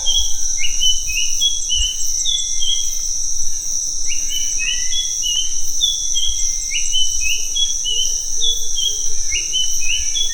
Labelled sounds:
Large-billed Gerygone (Gerygone magnirostris)
- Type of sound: dawn song